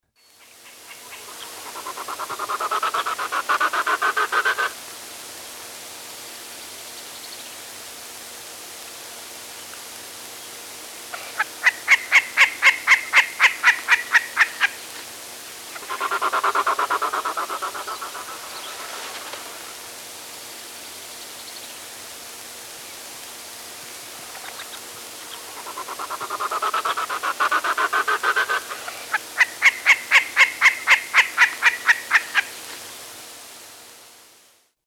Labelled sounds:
Noble Snipe (Gallinago nobilis)
- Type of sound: call, flight song
- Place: Cotopaxi: Hacienda Yanahurco, Ecuador
- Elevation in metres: 3600